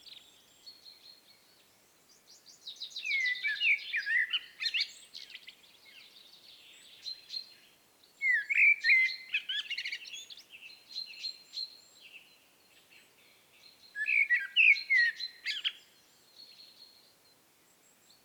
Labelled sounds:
Common Blackbird (Turdus merula)
- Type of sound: song